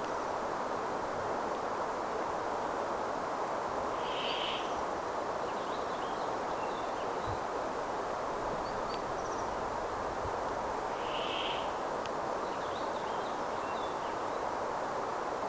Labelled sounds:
Brambling (Fringilla montifringilla)